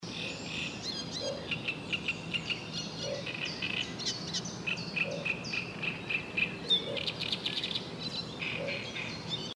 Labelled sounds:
Little Bittern (Ixobrychus minutus)
- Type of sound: song
- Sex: male
- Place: Gmina Krzęcin (near Krzęcin), Choszczno County, West Pomeranian Voivodeship, Poland
- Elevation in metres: 70
- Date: 2022-06-25 07:00